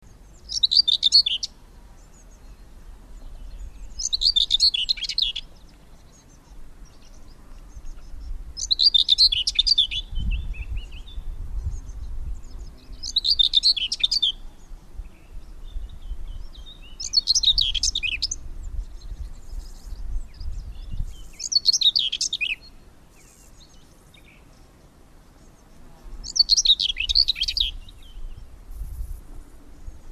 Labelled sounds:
Common Whitethroat (Curruca communis)
- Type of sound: call, song
- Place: Serra do Larouco, Montalegre, Vila Real, Portugal
- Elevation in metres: 1500
- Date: 2018-07-08 13:19